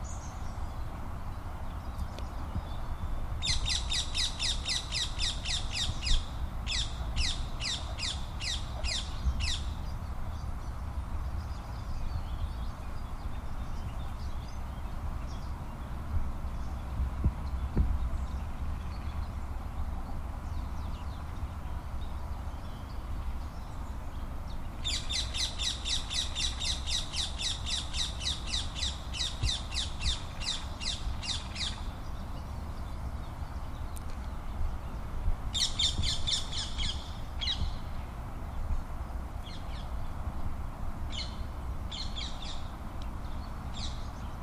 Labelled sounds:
Rose-ringed Parakeet (Psittacula krameri)
- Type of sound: call